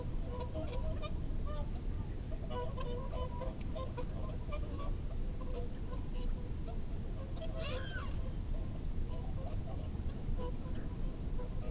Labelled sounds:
Whooper Swan (Cygnus cygnus)
- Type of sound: call, flight call
- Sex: female, male
- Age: adult
- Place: Caerlaverock WWT, Dumfriesshire, Scotland, United Kingdom
- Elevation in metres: 10
- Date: 2022-02-04 06:27
- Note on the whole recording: Whooper call soundscape ... dpa 4060s clipped to bag to Zoom F6 ... time edited from extended unattended recording